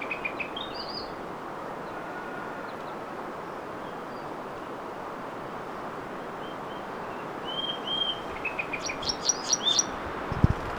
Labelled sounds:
Chestnut-vented Warbler (Curruca subcoerulea)
- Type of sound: call